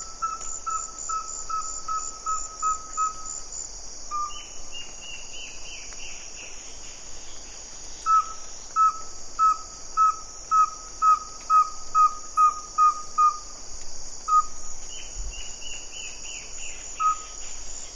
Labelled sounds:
Rusty-belted Tapaculo (Liosceles thoracicus)